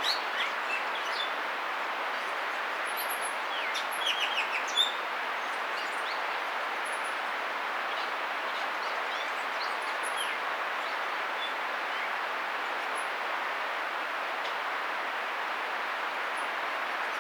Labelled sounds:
Austral Blackbird (Curaeus curaeus)